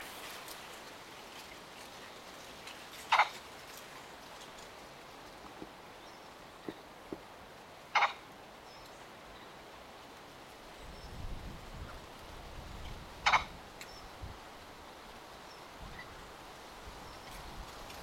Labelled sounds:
Common Pheasant (Phasianus colchicus)
- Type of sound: call
- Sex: female
- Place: Barneville-Carteret, Manche, Normandie, France
- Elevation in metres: 10
- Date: 2019-08-11 07:30
- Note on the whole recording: Between an urbanized area and a marshy area. In acoustic contact with at least another individual